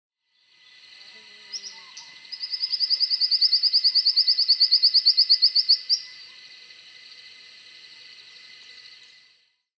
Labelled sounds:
White-throated Honeyeater (Melithreptus albogularis)
- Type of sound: song
- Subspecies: albogularis
- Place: Wetherby Rd, Mareeba Shire, Queensland, Australia
- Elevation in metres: 400
- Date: 2020-01-16 09:00